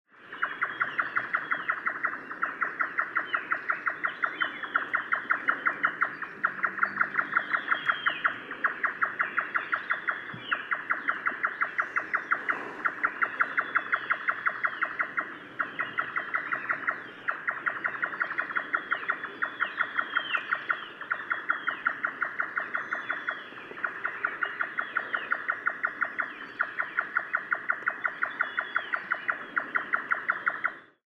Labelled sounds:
Grey Nightjar (Caprimulgus jotaka)
- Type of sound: song
- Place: Pangot, Uttarakhand, India
- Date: 2019-04-13 05:30